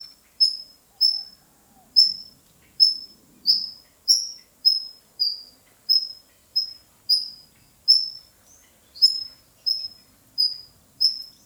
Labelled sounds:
Sakhalin Leaf Warbler (Phylloscopus borealoides)
- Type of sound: call
- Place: Ko Kret (near Tambon Ko Kret), Amphoe Pak Kret, Chang Wat Nonthaburi, Thailand
- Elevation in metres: 0
- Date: 2023-11-28 10:49